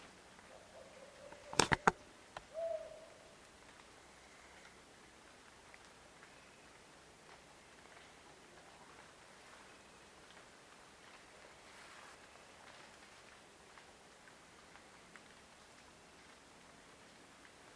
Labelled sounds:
Rufous-banded Owl (Strix albitarsis)
- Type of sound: song
- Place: Cosanga, Quijos, Napo, Ecuador
- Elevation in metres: 2100
- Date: 2022-10-02 19:50
- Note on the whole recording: One of three birds responding to playback during nocturnal birding